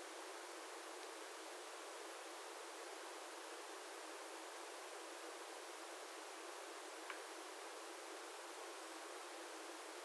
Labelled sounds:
Great Spotted Woodpecker (Dendrocopos major)